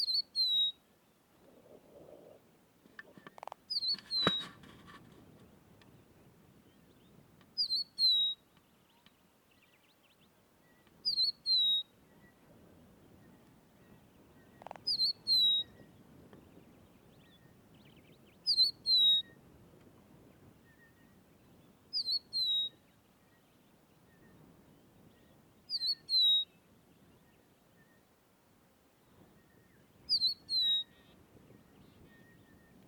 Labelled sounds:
Rufous-naped Lark (Mirafra africana)
- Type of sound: song
- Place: Kirkwood, Western District, Eastern Cape, South Africa
- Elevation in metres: 170
- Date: 2015-12-29 08:00
- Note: No modifications to recording. Habitat: Open grass veld with scattered thorn bushes Bird stationary on top of 2m high thorn bush, clapping wings intermittently with about 15sec intervals. Plumage normal Overcast weather